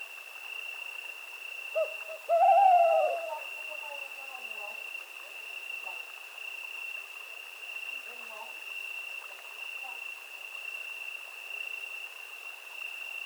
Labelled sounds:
Tawny Owl (Strix aluco)
- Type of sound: call